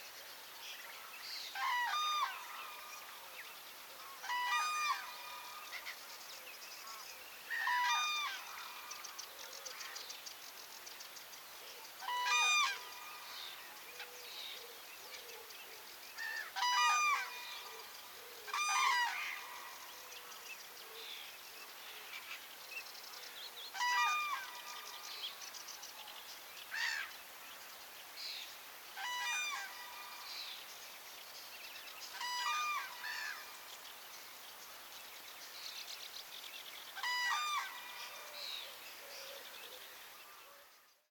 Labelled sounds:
Common Crane (Grus grus)